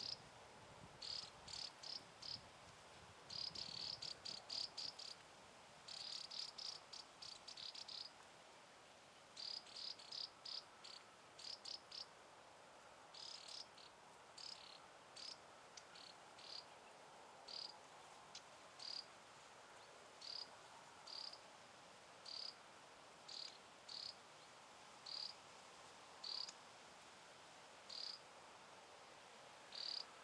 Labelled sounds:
Delicate Prinia (Prinia lepida)
- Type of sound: call